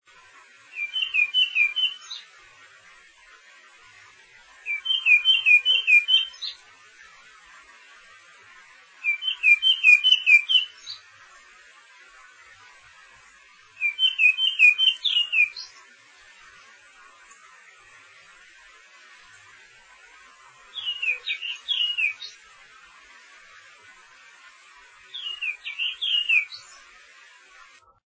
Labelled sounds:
Chiguanco Thrush (Turdus chiguanco)
- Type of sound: song
- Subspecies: anthracinus
- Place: Valle Escondido, La Carolina, San Luis. Coordinates -32.48, -66.06, Argentina
- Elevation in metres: 1600
- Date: 2006-01-03 11:00